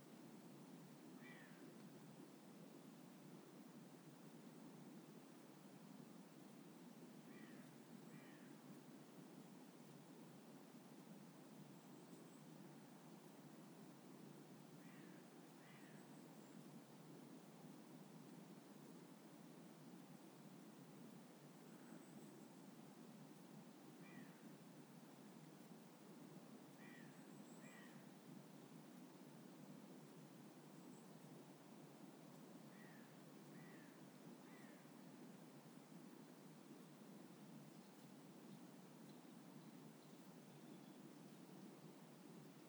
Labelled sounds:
Carrion Crow (Corvus corone)
- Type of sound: call